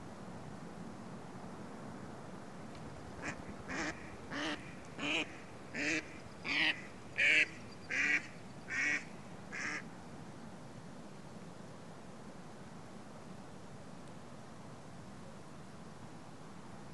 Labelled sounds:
Mallard (Anas platyrhynchos)
- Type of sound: nocturnal flight call
- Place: Derrynafinnia, County Cork, Ireland
- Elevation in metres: 0
- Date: 2022-10-07 00:00